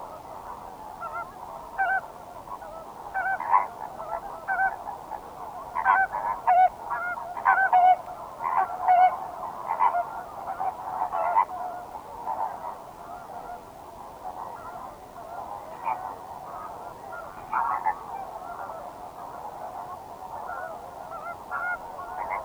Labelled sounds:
Greater Flamingo (Phoenicopterus roseus)
- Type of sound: call